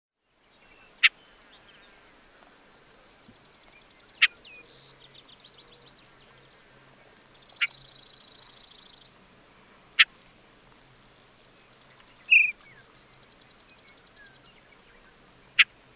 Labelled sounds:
Sage Thrasher (Oreoscoptes montanus)
- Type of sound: alarm call, call
- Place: CR 71S N of Maybell, Moffat, Colorado, United States
- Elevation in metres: 1900
- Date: 2012-05-15 10:00
- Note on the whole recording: Two call types (modulated whistle and chuck) given by a pair of birds behaving in a way that might have indicated a nearby nest. The birds stayed within a confined area sitting atop bushes watching me and calling continually until I left. Same individuals as XC112650. More modulated whistles (at end of cut) than previous rec